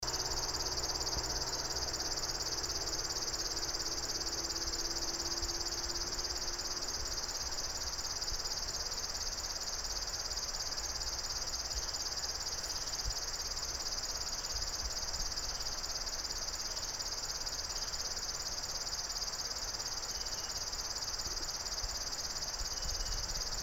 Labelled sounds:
River Warbler (Locustella fluviatilis)
- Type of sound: song
- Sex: male
- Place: Gmina Korsze (near Pomnik), Powiat kętrzyński, Warmińsko-Mazurskie, Poland
- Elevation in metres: 40
- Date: 2021-06-27 00:30